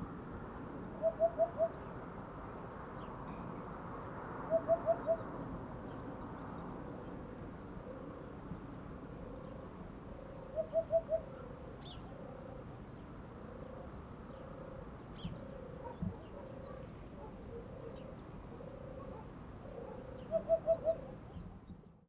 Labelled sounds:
Eurasian Hoopoe (Upupa epops)
- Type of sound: song